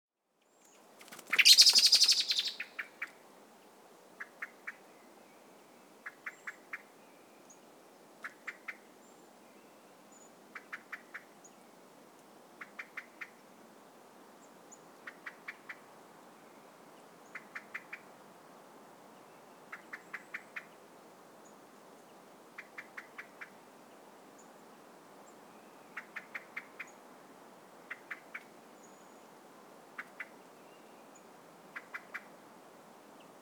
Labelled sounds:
Common Blackbird (Turdus merula)
- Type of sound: alarm call, call
- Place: Salvezines, Aude, Occitanie, France
- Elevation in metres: 1100
- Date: 2022-02-27 09:55
- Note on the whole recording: The birds found my microphone! m10 + internal mics (right side converted to mono)